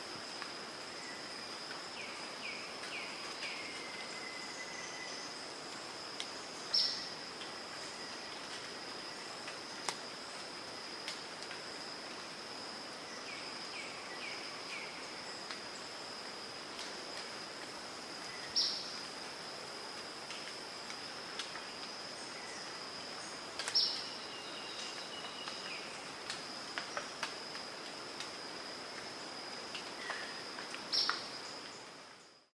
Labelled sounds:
Ornate Flycatcher (Myiotriccus ornatus)
- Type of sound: call